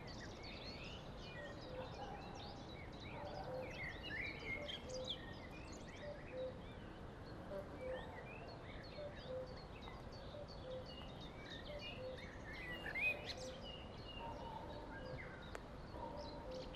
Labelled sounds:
Common Cuckoo (Cuculus canorus)
- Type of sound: song
- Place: Drohovyzh, Mykolaivs'kyi district, L'vivs'ka oblast, Ukraine
- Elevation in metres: 260
- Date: 2021-05-23 11:30